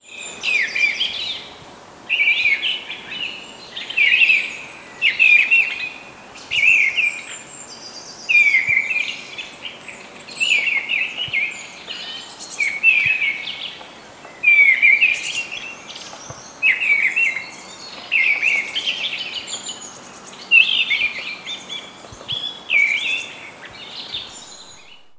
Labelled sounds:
Mistle Thrush (Turdus viscivorus)
- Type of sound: song
- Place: Arrondissement de Saint-Brieuc (near Guerlédan), Côtes-d'Armor, Brittany, France
- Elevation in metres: 150
- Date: 2022-01-30 09:30